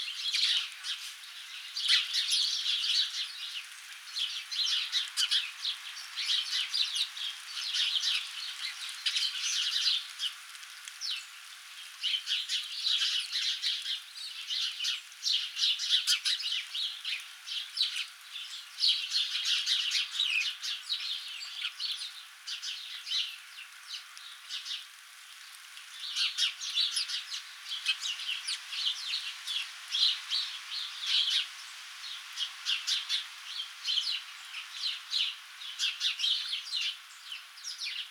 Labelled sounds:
House Sparrow (Passer domesticus)